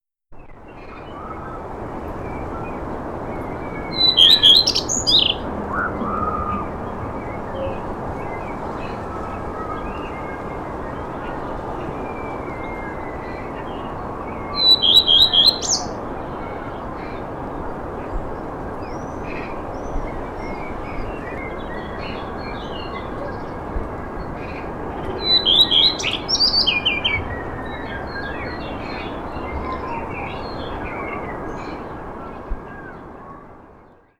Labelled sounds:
Common Redstart (Phoenicurus phoenicurus)
- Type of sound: song
- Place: Gothenburg, Göteborg, Västra Götalands län, Sweden
- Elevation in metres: 50
- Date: 2017-06-02 10:00